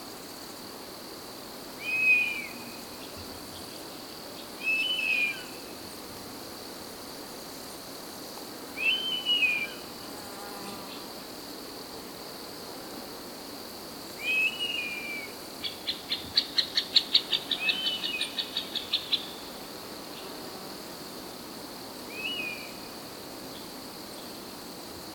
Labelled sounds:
European Honey Buzzard (Pernis apivorus)